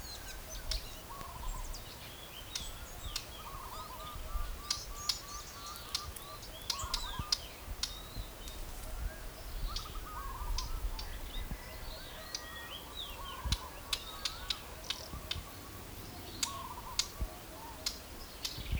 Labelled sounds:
Thick-billed Warbler (Arundinax aedon)
- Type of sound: call
- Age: adult
- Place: Lam Toiting (near Bangkok), Nong Chok, Bangkok, Thailand
- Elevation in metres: 0
- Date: 2023-12-29 12:57